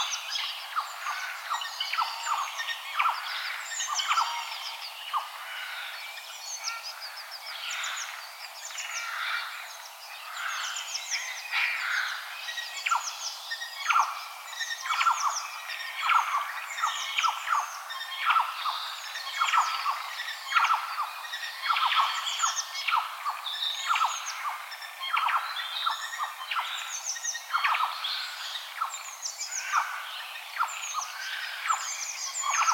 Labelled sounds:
Eurasian Jay (Garrulus glandarius)
- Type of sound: spring calls